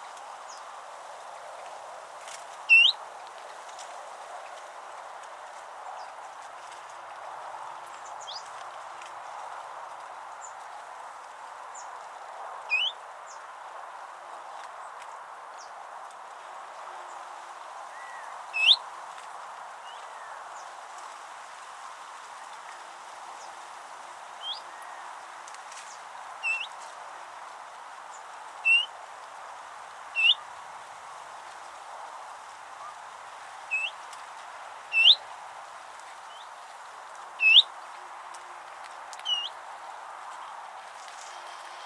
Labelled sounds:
Willow Warbler (Phylloscopus trochilus)
- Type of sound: call